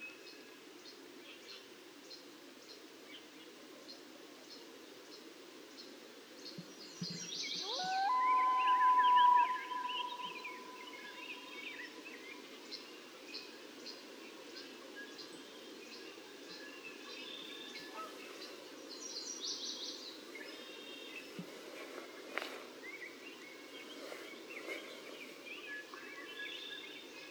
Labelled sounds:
Common Loon (Gavia immer)
- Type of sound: call